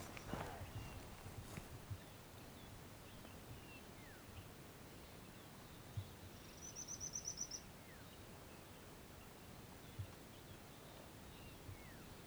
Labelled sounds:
White-browed Spinetail (Hellmayrea gularis)
- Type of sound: song
- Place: Cerro Páramo de Miraflores, Colombia
- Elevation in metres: 3400
- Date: 2024-03-03 06:30